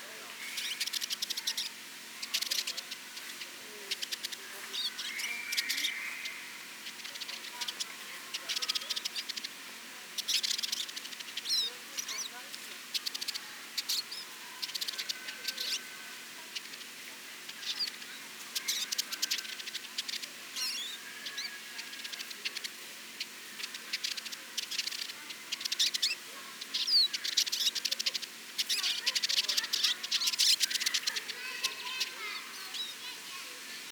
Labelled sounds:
Eurasian Siskin (Spinus spinus)